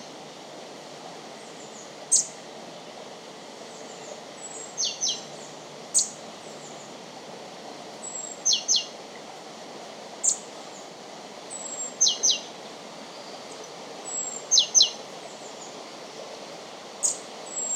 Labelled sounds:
Great Tit (Parus major)
- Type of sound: song